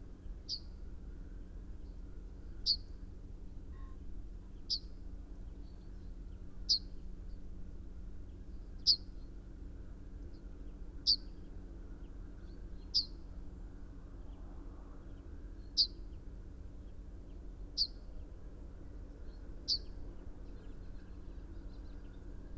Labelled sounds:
Yellowhammer (Emberiza citrinella)
- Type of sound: call